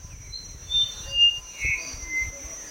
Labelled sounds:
Brown-throated Wattle-eye (Platysteira cyanea)
- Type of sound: masl approx song
- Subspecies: nyansae
- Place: Kakamega Forest, Kenya
- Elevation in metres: 1600
- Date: 2023-04-13 12:30